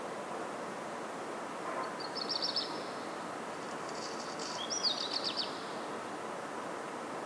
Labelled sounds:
Black Redstart (Phoenicurus ochruros)
- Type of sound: song
- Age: adult
- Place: Montpellier, Hérault, Occitanie, France
- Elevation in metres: 30
- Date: 2020-04-14 03:26